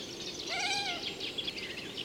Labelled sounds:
Eurasian Coot (Fulica atra)
- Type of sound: call
- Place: Les Bréviaires, Yvelines, Île-de-France, France
- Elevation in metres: 170
- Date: 2020-06-27 09:00
- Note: rallus aquaticus ?